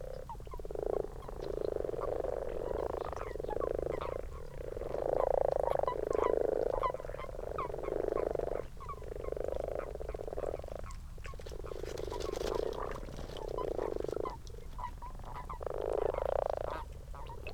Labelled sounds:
Common Frog (Rana temporaria)
- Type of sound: advertisement call